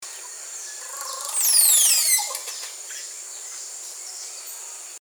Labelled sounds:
Crested Oropendola (Psarocolius decumanus)
- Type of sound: song
- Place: Finca San Jorge, Morelia/Caquetá, Colombia
- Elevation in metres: 240
- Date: 2020-04-18 10:30